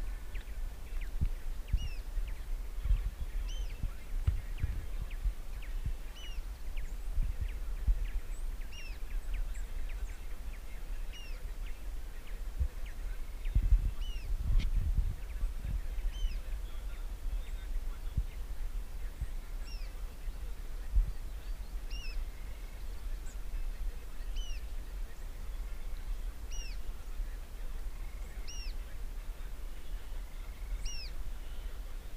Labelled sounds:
White-chinned Thistletail (Asthenes fuliginosa)
- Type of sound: call